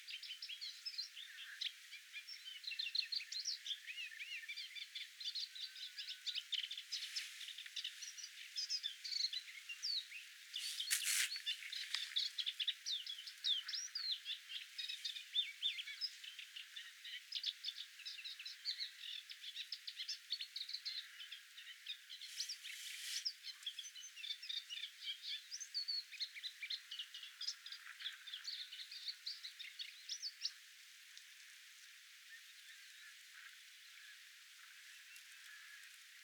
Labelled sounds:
Moustached Warbler (Acrocephalus melanopogon)
- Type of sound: song
- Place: Kızılırmak Delta, Turkey
- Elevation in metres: 0
- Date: 2018-03-13 13:30